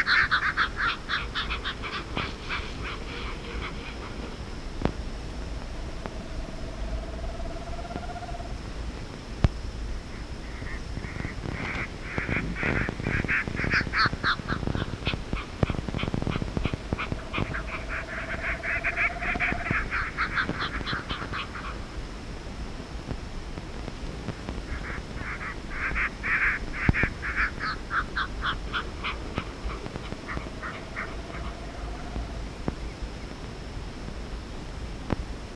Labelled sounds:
Imperial Snipe (Gallinago imperialis)
- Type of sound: song